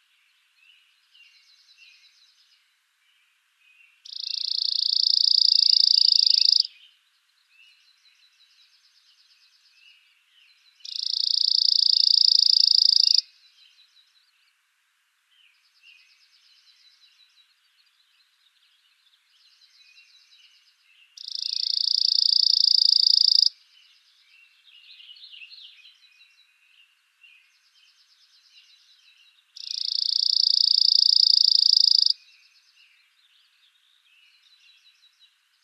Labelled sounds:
Chipping Sparrow (Spizella passerina)
- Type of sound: song